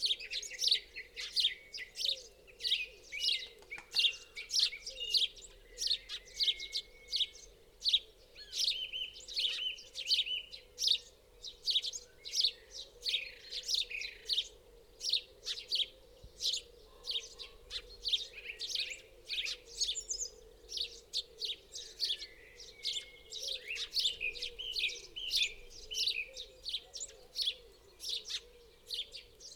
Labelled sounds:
House Sparrow (Passer domesticus)
- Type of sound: call